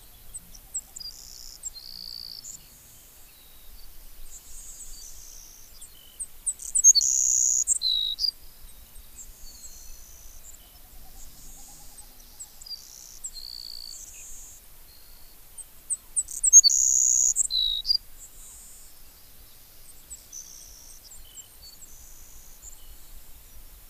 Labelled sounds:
Savannah Sparrow (Passerculus sandwichensis)
- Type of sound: song